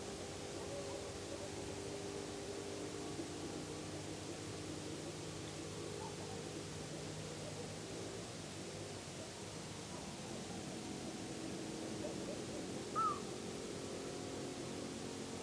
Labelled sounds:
Eurasian Bittern (Botaurus stellaris)
- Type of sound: nocturnal flight call